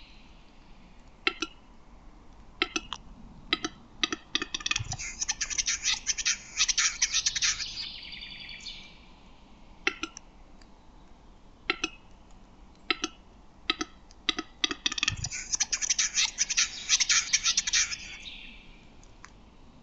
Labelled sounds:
Western Capercaillie (Tetrao urogallus)